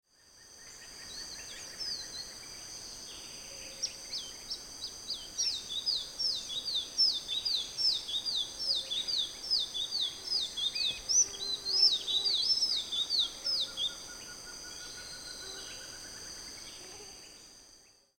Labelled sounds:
Tropical Gnatcatcher (Polioptila plumbea)
- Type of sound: song
- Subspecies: plumbea
- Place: Awala-Yalimapo, French Guiana
- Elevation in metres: 4
- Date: 2008-06-13